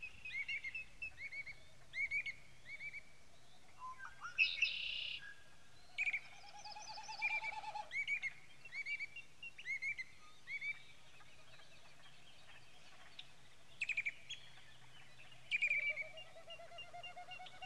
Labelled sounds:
Short-billed Dowitcher (Limnodromus griseus)
- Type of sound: call, flight call
- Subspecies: caurinus
- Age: adult
- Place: Swan Lake, Whitehorse, Yukon, Canada
- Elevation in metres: 650
- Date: 2022-05-26 21:30
- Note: Flight calls and alternate calls that are typical on breeding grounds. Species has bred at this site in past but no indication that they did this year